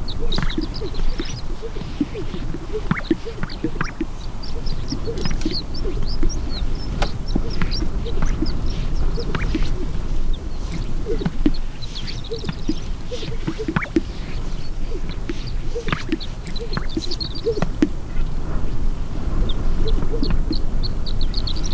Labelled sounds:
Sage Grouse (Centrocercus urophasianus)
- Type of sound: song